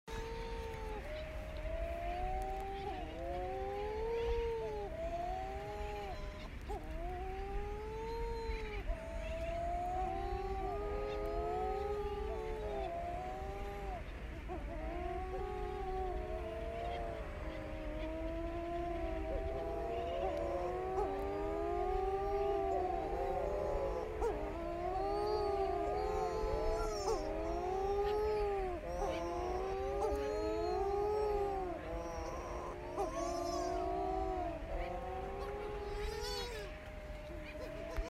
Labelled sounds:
Wedge-tailed Shearwater (Ardenna pacifica)
- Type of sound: call, song
- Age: adult
- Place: Kure Atoll, United States
- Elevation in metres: 1
- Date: 2021-07-29 06:30
- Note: Breeding colony heard performing morning calls near Camp. Sooty tern colony heard in background